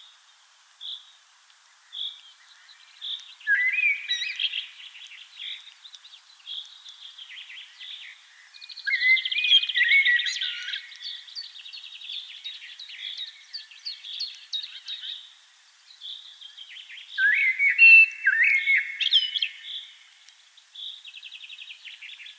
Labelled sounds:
Common Blackbird (Turdus merula)
- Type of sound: song